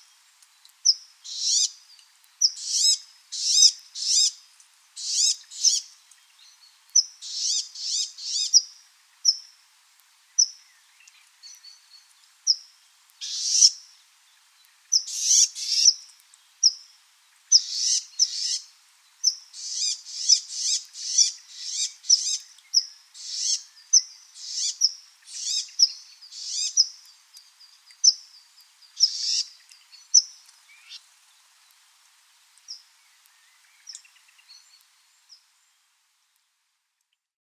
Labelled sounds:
Common Whitethroat (Curruca communis)
- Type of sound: alarm call